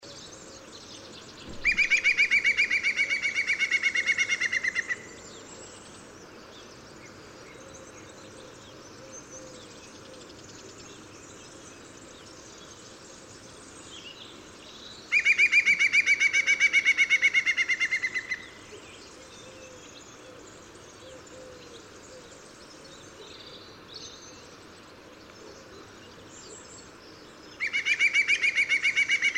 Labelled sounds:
Iberian Green Woodpecker (Picus sharpei)
- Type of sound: song
- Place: El Baix Llobregat (near Abrera), Barcelona, Catalunya, Spain
- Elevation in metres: 90
- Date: 2020-03-08 08:30